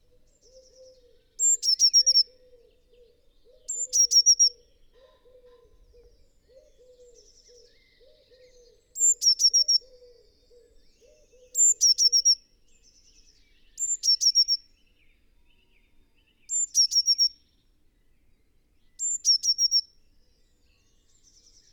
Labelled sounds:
Eurasian Blue Tit (Cyanistes caeruleus)
- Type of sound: song